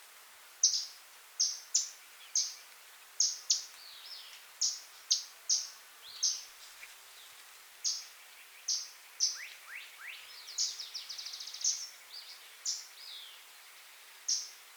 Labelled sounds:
Adelaide's Warbler (Setophaga adelaidae)
- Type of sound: call
- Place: Bosque Estatal De Guánica, Puerto Rico
- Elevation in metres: 160
- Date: 2016-11-10 09:00